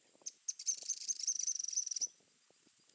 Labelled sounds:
Sooty Tyrannulet (Serpophaga nigricans)
- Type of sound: song
- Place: Aceguá, Rio Grande do Sul, Brazil
- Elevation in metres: 130
- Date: 2023-07-30